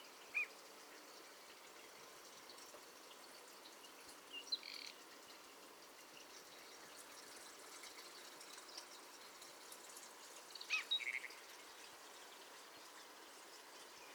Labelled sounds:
Whinchat (Saxicola rubetra)
- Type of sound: song